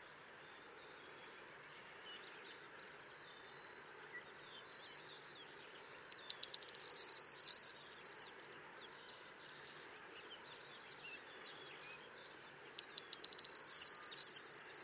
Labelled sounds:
Corn Bunting (Emberiza calandra)
- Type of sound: song